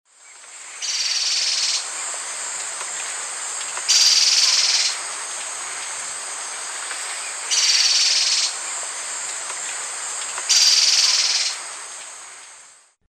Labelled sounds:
Plain-throated Antwren (Isleria hauxwelli)
- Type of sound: call
- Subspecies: hauxwelli
- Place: Sucumbíos: 'La Selva Jungle Lodge', n bank Río Napo, Ecuador
- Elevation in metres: 220